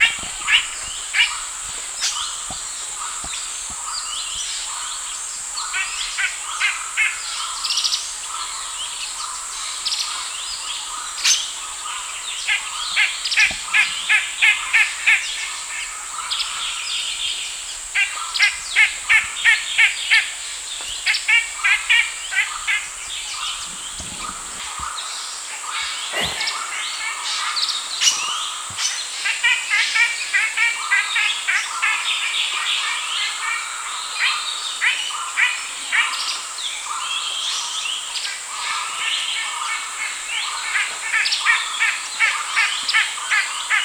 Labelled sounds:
White-throated Bulbul (Alophoixus flaveolus)
- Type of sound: call, duet
- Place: Chong Yen, Mae Wong, Thailand
- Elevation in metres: 1000
- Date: 2021-03-05 08:00